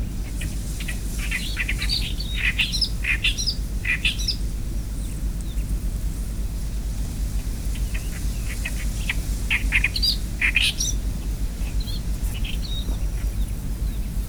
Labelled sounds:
Clamorous Reed Warbler (Acrocephalus stentoreus)
- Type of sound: song